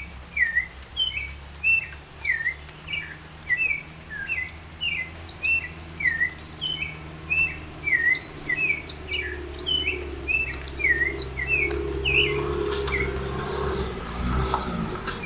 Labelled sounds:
Clay-colored Thrush (Turdus grayi)
- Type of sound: song